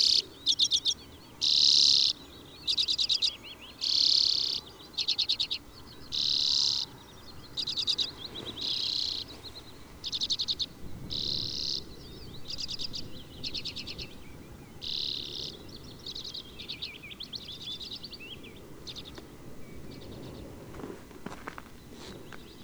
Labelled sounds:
Arctic Redpoll (Acanthis hornemanni)